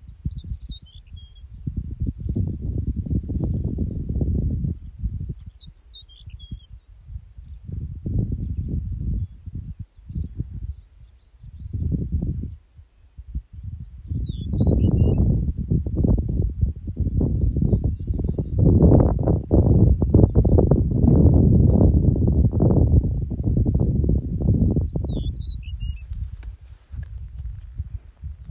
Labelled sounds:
Somali Lark (Mirafra somalica)
- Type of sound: song